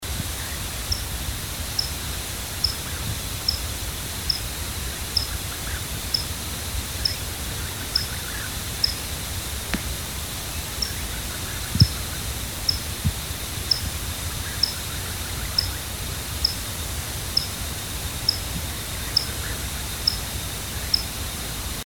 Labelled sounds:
Scissor-tailed Nightjar (Hydropsalis torquata)
- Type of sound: song
- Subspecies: furcifer
- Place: Salta: Quebrada de la Horqueta 1, Argentina
- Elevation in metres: 1021
- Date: 2017-11-18 05:40